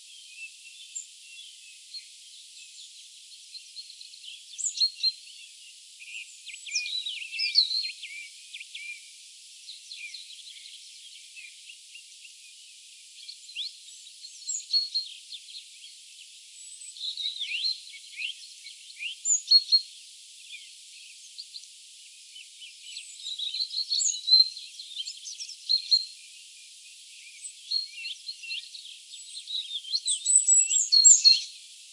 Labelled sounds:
European Robin (Erithacus rubecula)
- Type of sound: song